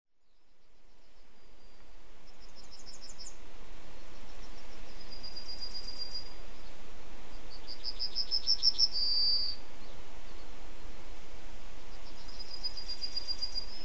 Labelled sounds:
Yellowhammer (Emberiza citrinella)
- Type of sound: song
- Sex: male
- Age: adult
- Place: Ostrówek, Podlaskie Voivodeship, Poland
- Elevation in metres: 170
- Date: 2020-07-12 09:00
- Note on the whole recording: habitat: Shrubs in rural area. Recorded with Wildlife Acoustics SM4